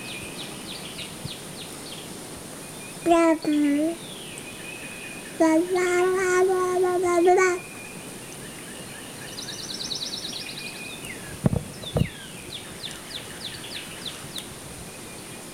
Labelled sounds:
Pine Warbler (Setophaga pinus)
- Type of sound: song